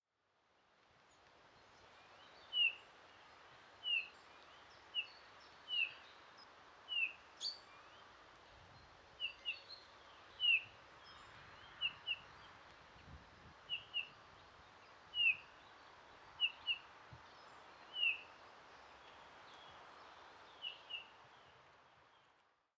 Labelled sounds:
Eurasian Bullfinch (Pyrrhula pyrrhula)
- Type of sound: song
- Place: Emst, Epe, Gelderland, Netherlands
- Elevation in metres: 30
- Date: 2017-03-29 11:56
- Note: a pair present here, male singing at close distance of the female